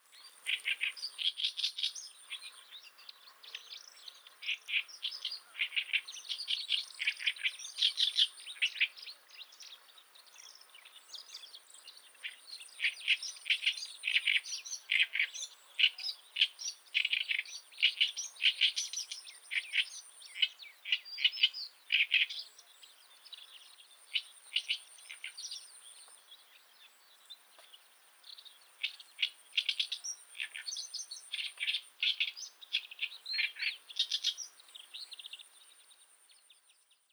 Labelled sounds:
Oriental Reed Warbler (Acrocephalus orientalis)
- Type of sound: song
- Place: That Luang (south), Vientiane Prefecture, Laos
- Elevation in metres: 170
- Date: 2020-04-19 08:30
- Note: Wintering bird or spring migrant singing from a bamboo stand in a wetland